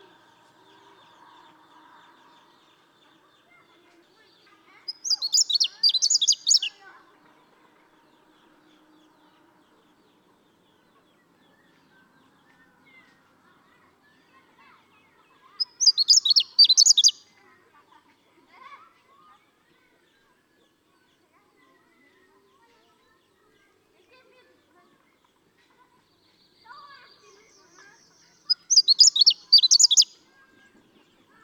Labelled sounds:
Souimanga Sunbird (Cinnyris sovimanga)
- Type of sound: song